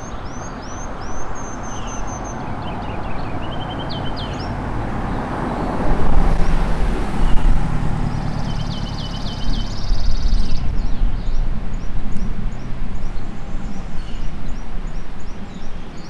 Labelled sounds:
Ruby-crowned Kinglet (Corthylio calendula)
- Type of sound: song